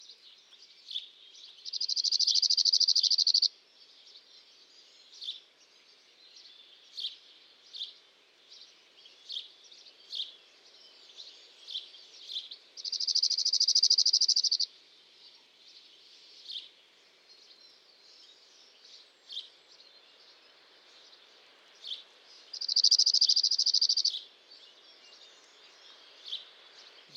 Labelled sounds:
Cirl Bunting (Emberiza cirlus)
- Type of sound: song
- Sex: male
- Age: adult
- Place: Arrondissement de Philippeville (near Philippeville), Namur, Région Wallonne, Belgium
- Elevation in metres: 240
- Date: 2023-05-31 11:30
- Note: HPF 1000Hz -6dB, +6dB